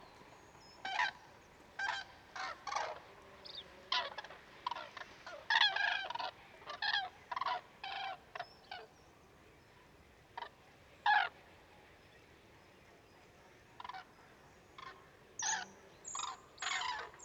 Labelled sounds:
Common Crane (Grus grus)
- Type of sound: flight call
- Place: Arrondissement de Bar-sur-Aube (near Radonvilliers), Aube, Grand Est, France
- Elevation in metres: 140
- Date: 2022-01-01 08:00